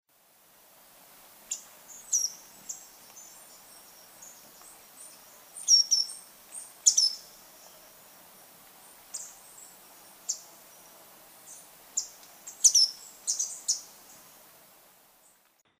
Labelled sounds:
Handsome Flycatcher (Nephelomyias pulcher)
- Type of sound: call, calls
- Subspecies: pulcher
- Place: Esmeraldas: San Vicente Alto, Cordillera de Lachas, Cotacachi-Cayapas Ecological Reserve, Ecuador
- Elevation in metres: 1750
- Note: Moore et al. 2013: Bird Sounds of Ecuador DVD Family group. Edited